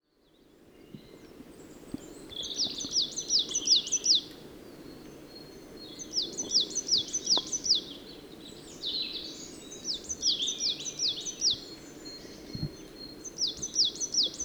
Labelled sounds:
Coal Tit (Periparus ater)
- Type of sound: song
- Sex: male
- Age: adult
- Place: Tyresta National Park, Sweden
- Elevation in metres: 70
- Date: 2023-04-22 12:00